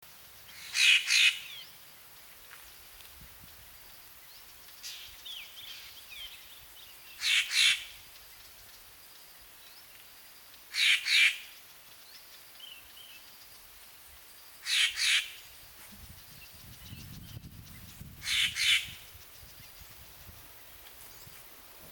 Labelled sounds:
Racket-tailed Treepie (Crypsirina temia)
- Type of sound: song
- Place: Satthwadaw, Yangon Region, Myanmar
- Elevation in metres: 30
- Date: 2017-01-04 08:00